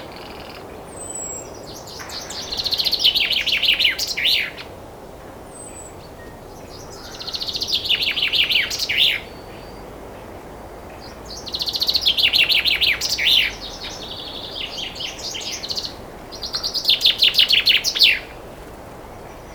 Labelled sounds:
Common Chaffinch (Fringilla coelebs)
- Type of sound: song